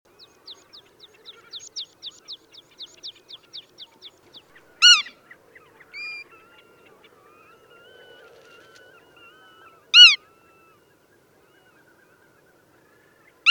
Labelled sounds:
Black-tailed Godwit (Limosa limosa)
- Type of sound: alarm call
- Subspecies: islandica
- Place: Selfoss, Iceland
- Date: 2011-06-03 05:42